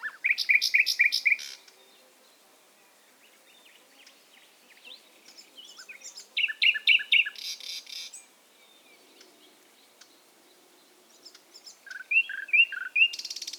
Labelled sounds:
Common Nightingale (Luscinia megarhynchos)
- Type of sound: song